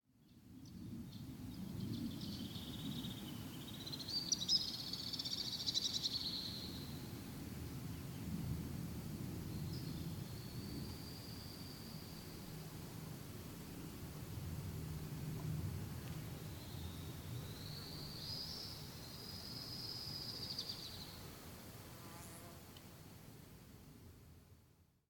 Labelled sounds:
Alpine Swift (Tachymarptis melba)
- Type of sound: call
- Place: Fara San Martino, Provincia di Chieti, Abruzzo, Italy
- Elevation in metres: 440
- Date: 2022-08-16 06:00
- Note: A small group flying over the Gorges of Fara